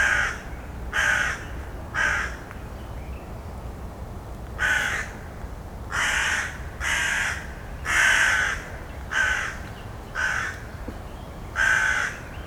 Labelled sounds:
Hooded Crow (Corvus cornix)
- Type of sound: alarm call